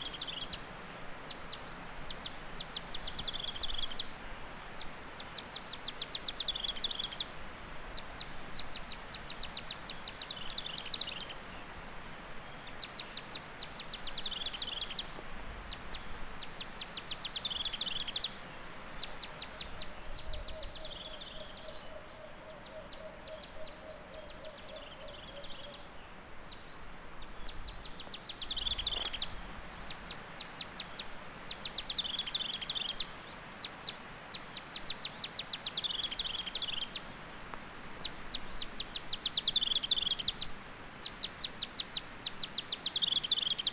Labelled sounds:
Buff-winged Cinclodes (Cinclodes fuscus)
- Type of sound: song